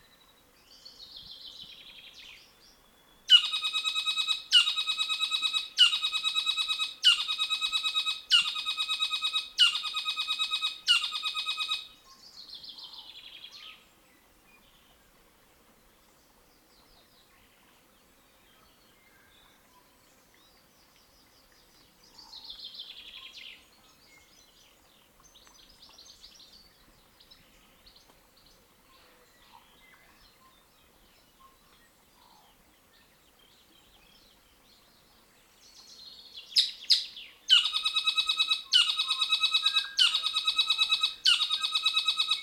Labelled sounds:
North Island Saddleback (Philesturnus rufusater)
- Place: Tawharanui, New Zealand
- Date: 2023-12-01 10:00